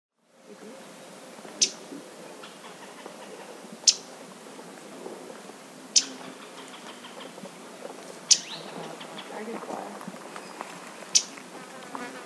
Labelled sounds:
Orange-breasted Bunting (Passerina leclancherii)
- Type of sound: call
- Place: Totolapan, Oaxaca, Mexico
- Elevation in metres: 1100
- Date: 2018-02-27 09:00
- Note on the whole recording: Calls from a male in response to playback. Perched <1m up in arid tropical woodland